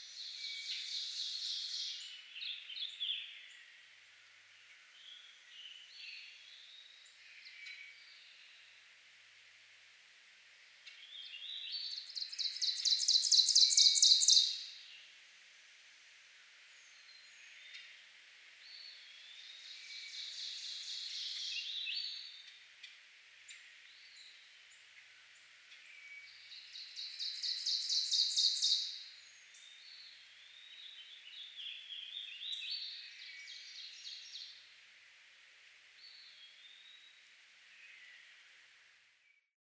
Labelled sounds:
Ovenbird (Seiurus aurocapilla)
- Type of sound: song